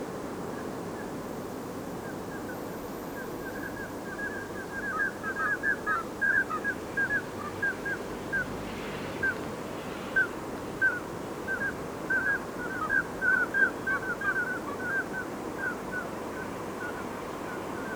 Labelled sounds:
Common Scoter (Melanitta nigra)
- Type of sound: call, flight call, nocturnal flight call
- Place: Great Britain (near Winchester), Hampshire, England, United Kingdom
- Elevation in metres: 40
- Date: 2021-03-08 21:05